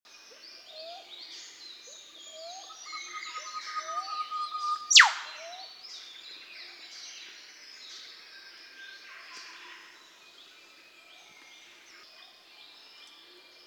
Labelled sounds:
Eastern Whipbird (Psophodes olivaceus)
- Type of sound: song
- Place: Lake Eacham, Atherton Tableland Qld, Australia
- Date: 2011-12-25 05:40